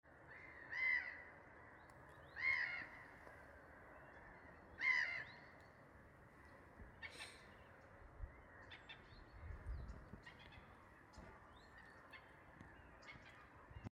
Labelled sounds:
Black-headed Gull (Chroicocephalus ridibundus)
- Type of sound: alarm call, flight call
- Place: Gmina Goczałkowice-Zdrój (near Wisła Mała), pszczyński, śląskie, Poland
- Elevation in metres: 260
- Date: 2016-03-25 08:00